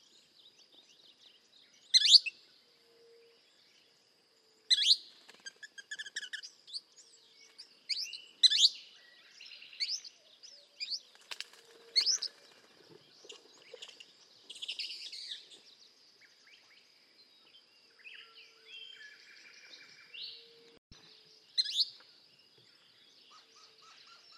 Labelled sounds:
Thick-billed Kingbird (Tyrannus crassirostris)
- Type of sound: call